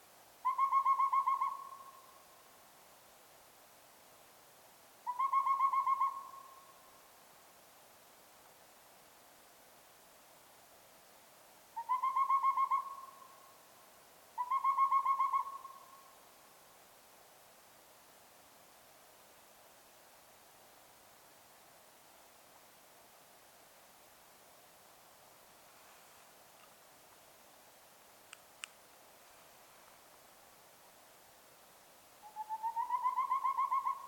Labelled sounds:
Boreal Owl (Aegolius funereus)
- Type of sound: song